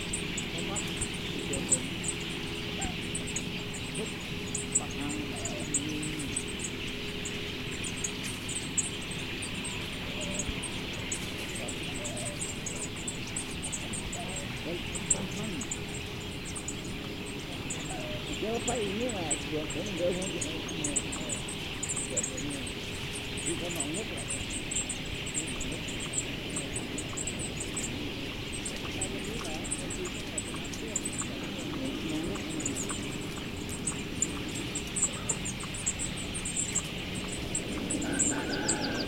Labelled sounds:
Black-faced Bunting (Emberiza spodocephala)
- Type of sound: call